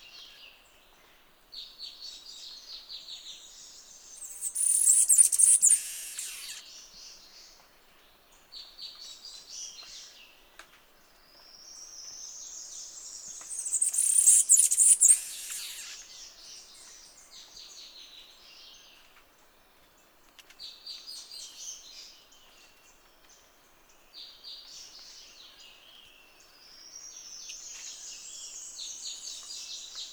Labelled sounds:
Slaty Finch (Haplospiza rustica)
- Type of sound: song